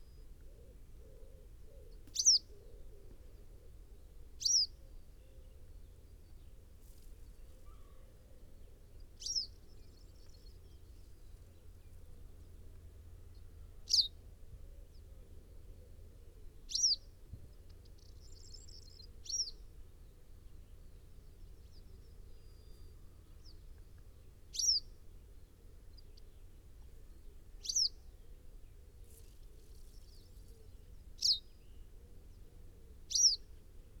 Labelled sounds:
Western Yellow Wagtail (Motacilla flava)
- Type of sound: call
- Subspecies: flavissima
- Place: Ryedale District (near West Heslerton), North Yorkshire, England, United Kingdom
- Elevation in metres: 160
- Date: 2018-07-24 05:52